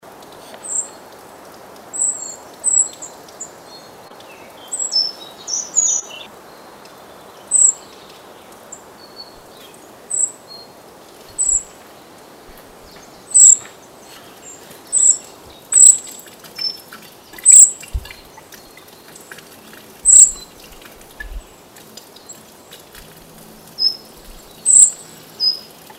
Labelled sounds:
Eurasian Treecreeper (Certhia familiaris)
- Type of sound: call
- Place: Cosoleto, Province of Reggio Calabria, Calabria, Italy
- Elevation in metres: 1900
- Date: 2013-07-31 09:30
- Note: The original recording is by Giuseppe Martino (RC)